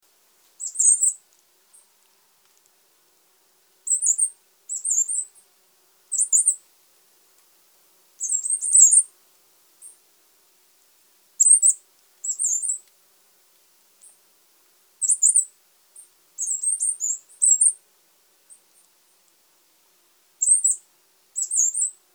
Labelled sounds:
Wrenthrush (Zeledonia coronata)
- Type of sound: song
- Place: Antenna road, Cerro de la Muerte, San José, Costa Rica
- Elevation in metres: 3500
- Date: 2019-02-16